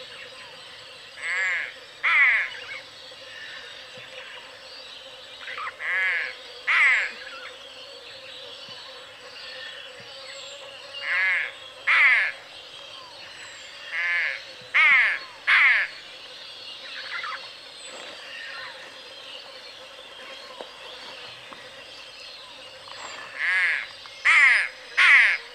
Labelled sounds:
Broad-billed Roller (Eurystomus glaucurus)
- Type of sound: call